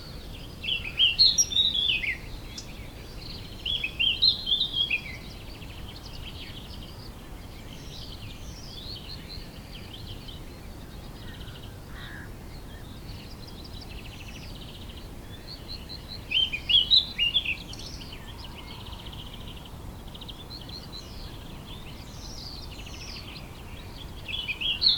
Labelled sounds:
Eurasian Blackcap (Sylvia atricapilla)
- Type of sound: song